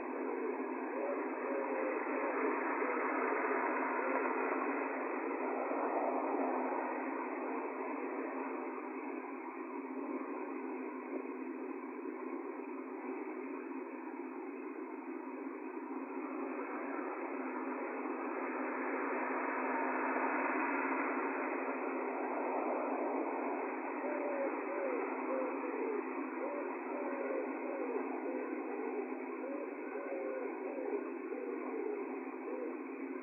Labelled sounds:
Eurasian Collared Dove (Streptopelia decaocto)